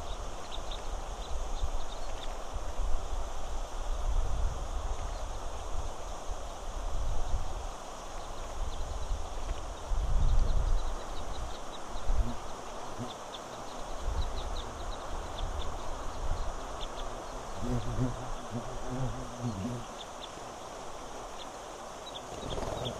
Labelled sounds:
Red Crossbill (Loxia curvirostra)